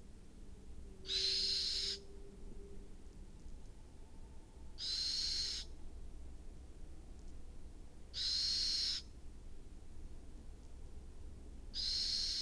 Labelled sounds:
Little Owl (Athene noctua)
- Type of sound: call